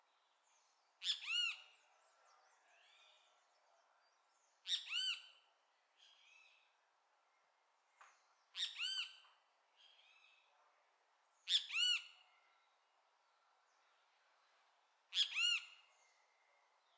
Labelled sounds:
Great Kiskadee (Pitangus sulphuratus)
- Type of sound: call
- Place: Santa Ana, Provincia de San José (United World College Costa Rica), Costa Rica
- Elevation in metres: 900
- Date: 2017-09-07 14:00
- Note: Recording made at approx. 8m, edited with Audacity. Original .wav file available upon request. A second bird can be heard in the distance